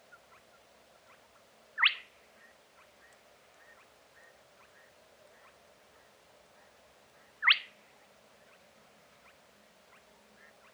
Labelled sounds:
Spotted Crake (Porzana porzana)
- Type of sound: song